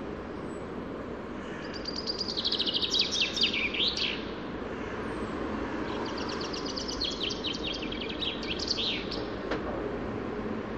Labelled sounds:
Common Chaffinch (Fringilla coelebs)